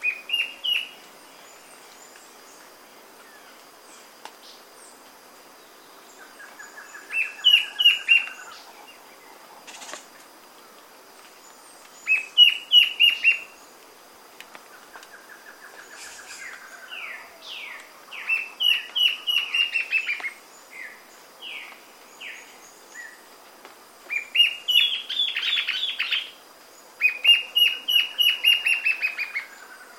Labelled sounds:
Parker's Antbird (Cercomacroides parkeri)
- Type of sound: song